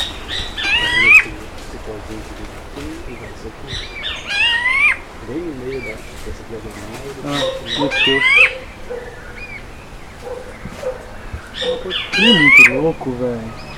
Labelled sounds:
Spectacled Thrush (Turdus nudigenis)
- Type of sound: call